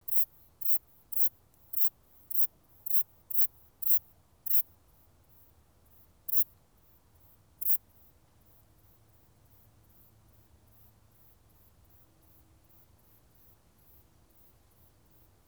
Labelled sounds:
Ephippiger diurnus
- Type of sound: calling song
- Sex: male
- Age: adult
- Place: Posbank, Netherlands
- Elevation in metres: 90
- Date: 1993-09-07
- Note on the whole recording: 1m, roep in zon, 18.0°C, setting: 2.5, social: m